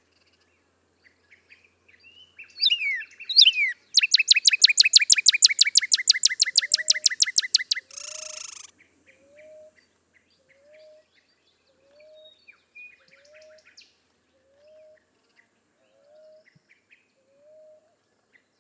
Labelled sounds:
Northern Cardinal (Cardinalis cardinalis)
- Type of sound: song